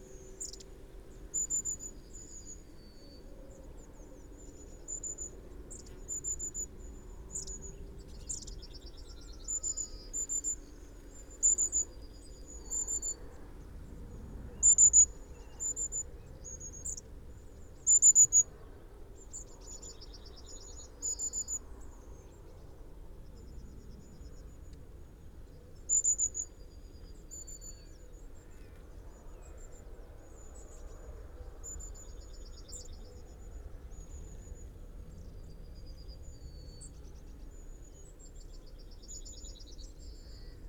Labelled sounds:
Long-tailed Tit (Aegithalos caudatus)
- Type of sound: call